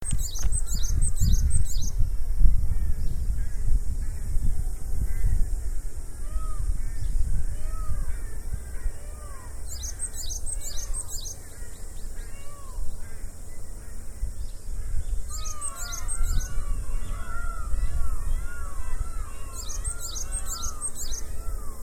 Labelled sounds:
Japanese Tit (Parus minor)
- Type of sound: song
- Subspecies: amamiensis
- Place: Yuwandake area, Amami Island, Japan
- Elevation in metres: 300
- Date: 2013-06-07 08:30